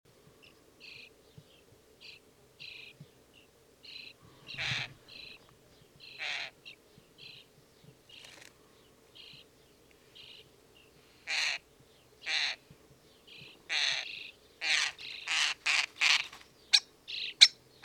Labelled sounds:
Common Starling (Sturnus vulgaris)
- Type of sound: call
- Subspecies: zetlandicus
- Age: adult
- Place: Skaw, Whalsay, Shetland, Scotland, United Kingdom
- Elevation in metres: 30
- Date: 2021-05-27 10:41
- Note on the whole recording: Adult feeding young in a nest in a stone dyke